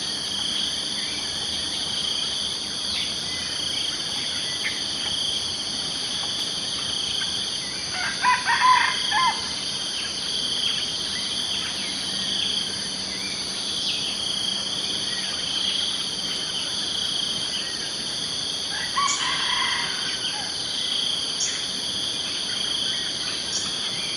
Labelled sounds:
Red Junglefowl (Gallus gallus)
- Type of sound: call